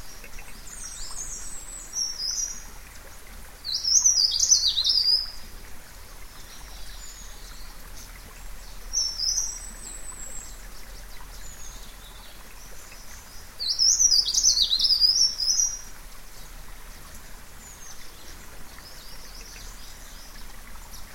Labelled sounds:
Scaly-breasted Cupwing (Pnoepyga albiventer)
- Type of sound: song